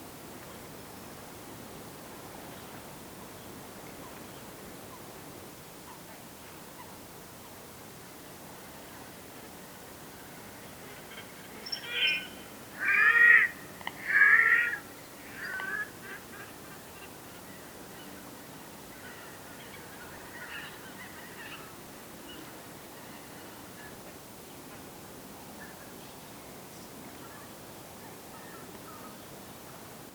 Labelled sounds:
Red-necked Grebe (Podiceps grisegena)
- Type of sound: call
- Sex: female, male
- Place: Linden, Cuijk, Noord-Brabant, Netherlands
- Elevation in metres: 10
- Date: 2021-01-17 12:15